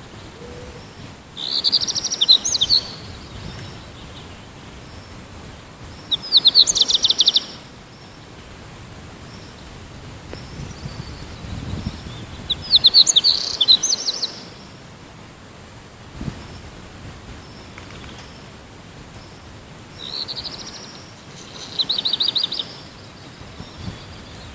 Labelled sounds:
Black Redstart (Phoenicurus ochruros)
- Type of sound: song